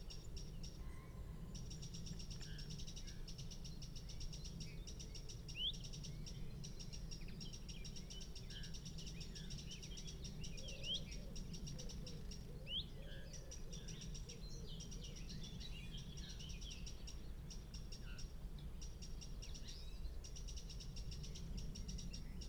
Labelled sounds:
Common Chiffchaff (Phylloscopus collybita)